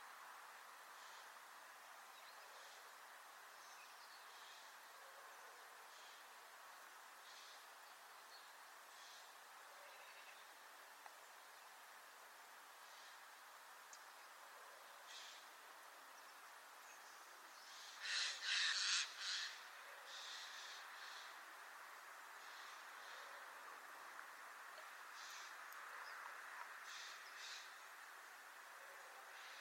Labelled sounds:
Eurasian Jay (Garrulus glandarius)
- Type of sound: call